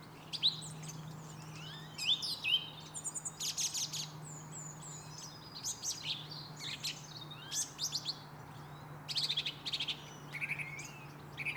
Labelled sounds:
Song Thrush (Turdus philomelos)